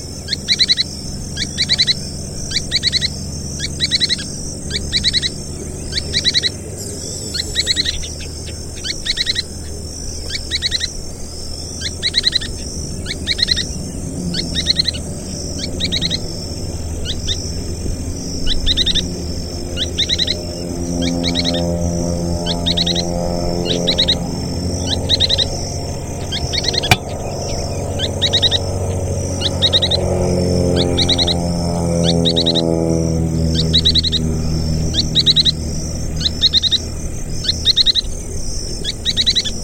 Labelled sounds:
Spix's Spinetail (Synallaxis spixi)